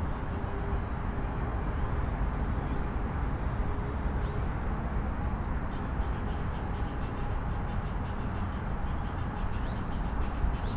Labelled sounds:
Anaxipha exigua
- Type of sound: calling song